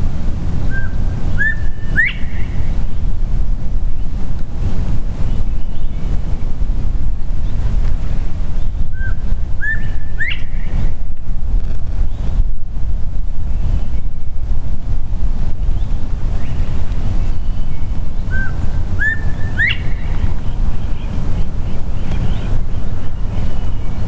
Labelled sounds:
Northern Bobwhite (Colinus virginianus)
- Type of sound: song